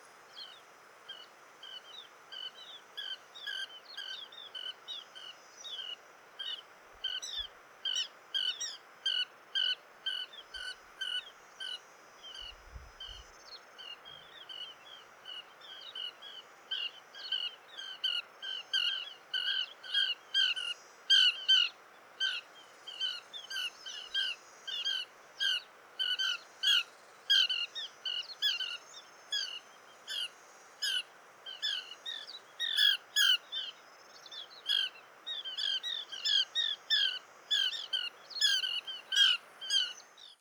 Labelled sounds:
Small Pratincole (Glareola lactea)
- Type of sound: call
- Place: Mekong Rapids near Ban Dong Sa, Savannakhet, Laos
- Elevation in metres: 120
- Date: 2024-03-15 18:15
- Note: A few birds calling near breeding site - alarm call?